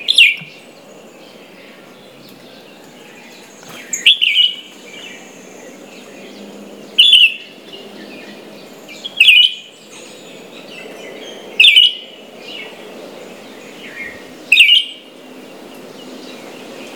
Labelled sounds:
Red-whiskered Bulbul (Pycnonotus jocosus)